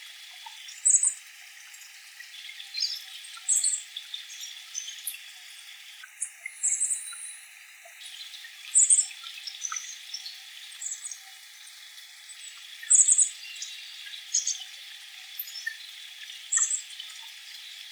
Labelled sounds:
Chestnut-backed Chickadee (Poecile rufescens)
- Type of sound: call
- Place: Concrete, Whatcom County, Washington, United States
- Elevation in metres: 1200
- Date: 2019-06-16 11:00